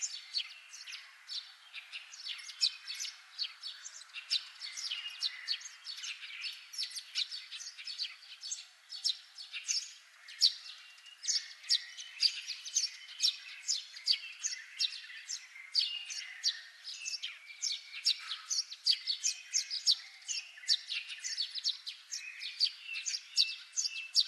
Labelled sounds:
Eurasian Tree Sparrow (Passer montanus)